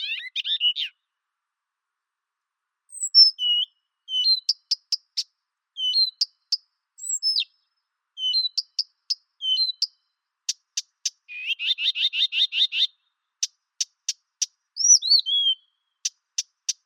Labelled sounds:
Blyth's Reed Warbler (Acrocephalus dumetorum)
- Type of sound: song